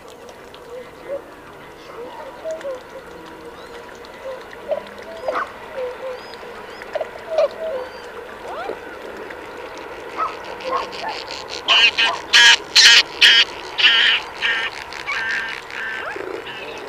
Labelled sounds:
Tundra Swan (Cygnus columbianus)
- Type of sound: call